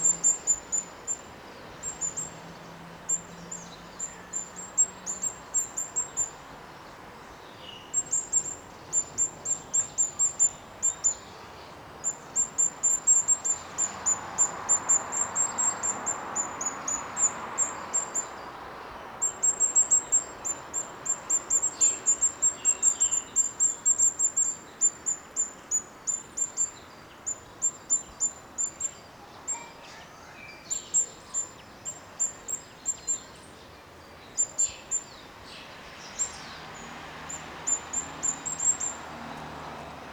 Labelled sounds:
Common Firecrest (Regulus ignicapilla)
- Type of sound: call